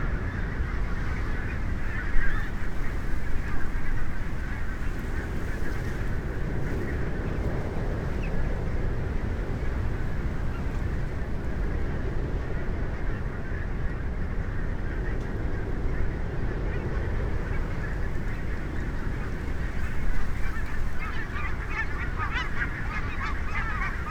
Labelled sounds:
Barnacle Goose (Branta leucopsis)